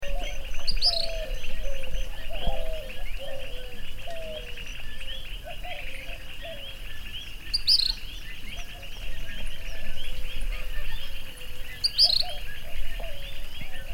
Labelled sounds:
Grey Kingbird (Tyrannus dominicensis)
- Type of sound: song
- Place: Laguna Cartagena WR, Lajas, Puerto Rico
- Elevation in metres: 10
- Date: 2014-03-08 17:30
- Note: Chitter songs given from top of snag near observation deck. Habitat is wetland reserve amid dry tropical forest/agricultural area